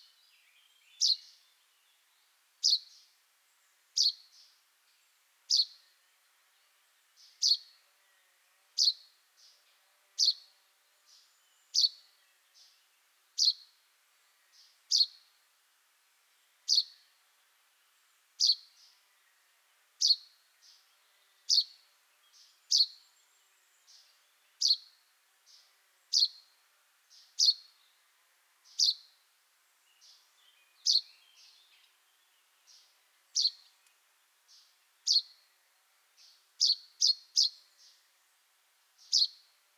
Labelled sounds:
Common Chaffinch (Fringilla coelebs)
- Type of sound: begging call